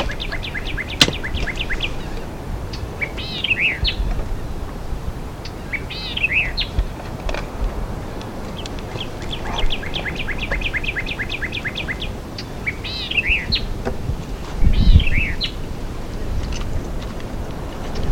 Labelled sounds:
White-eyed Vireo (Vireo griseus)
- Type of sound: song